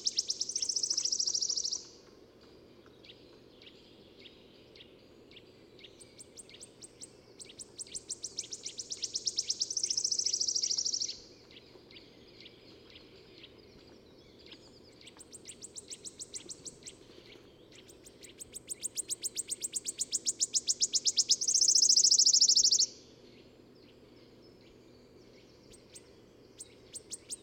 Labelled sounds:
Wood Warbler (Phylloscopus sibilatrix)
- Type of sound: song